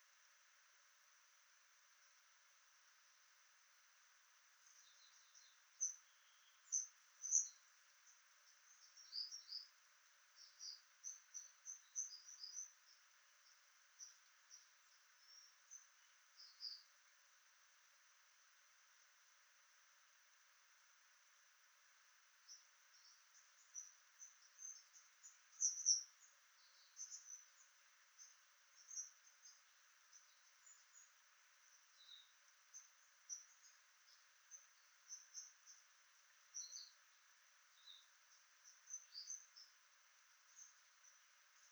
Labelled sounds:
White-throated Dipper (Cinclus cinclus)
- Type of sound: song